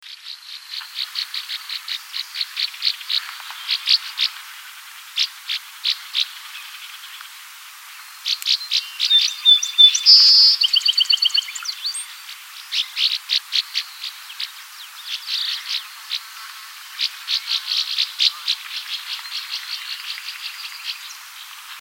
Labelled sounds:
Northern Rough-winged Swallow (Stelgidopteryx serripennis)
- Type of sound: call
- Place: Warrior Point Trail, Sauvie Island, Columbia County, Oregon, United States
- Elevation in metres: 10
- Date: 2020-05-24 10:06